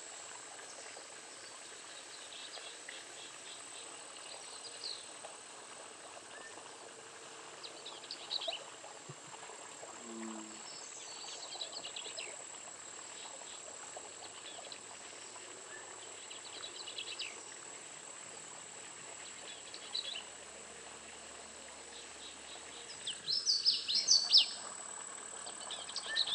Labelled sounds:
Common Yellowthroat (Geothlypis trichas)
- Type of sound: song